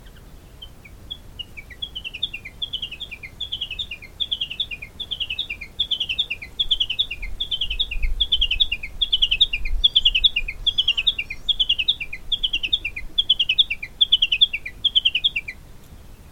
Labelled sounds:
Chatham Gerygone (Gerygone albofrontata)
- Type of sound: song
- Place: Tuku Nature Reserve, Chatham Islands, New Zealand
- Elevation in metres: 220
- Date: 2017-10-31 14:00